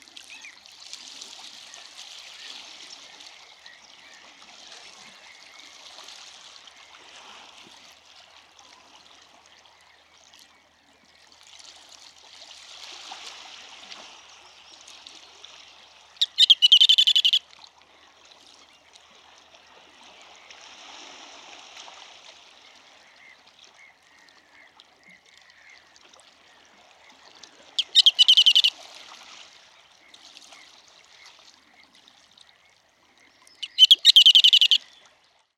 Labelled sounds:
Ruddy Turnstone (Arenaria interpres)
- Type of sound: call